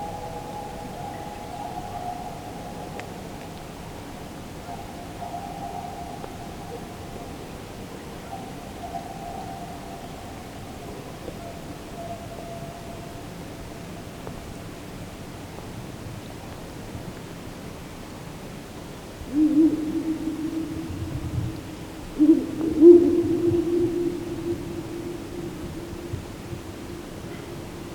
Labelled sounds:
Ural Owl (Strix uralensis)
- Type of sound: song